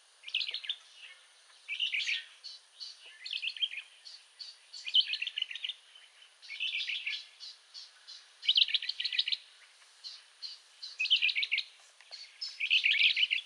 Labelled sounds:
Crissal Thrasher (Toxostoma crissale)
- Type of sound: call